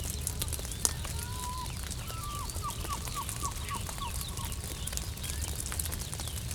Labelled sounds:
Vega Gull (Larus vegae)
- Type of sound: flight call, nocturnal flight call, song
- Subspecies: mongolicus
- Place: Kabansky District, Buryatiya Republits, Russian Federation
- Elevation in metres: 460
- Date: 2019-06-22 04:00